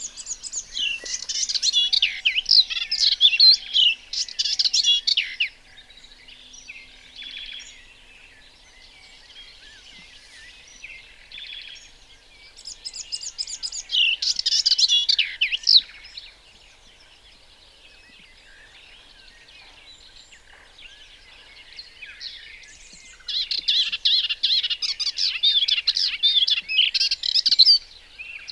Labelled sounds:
Melodious Warbler (Hippolais polyglotta)
- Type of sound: song
- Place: Arboussols, Pyrénées-Orientales, Occitanie, France
- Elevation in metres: 600
- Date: 2017-05-26 07:05
- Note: Tascam DR05 - Wildtronics parabole. During a bird training for AFB (French Agency for Biodiversity - Agence française pour la biodiversité)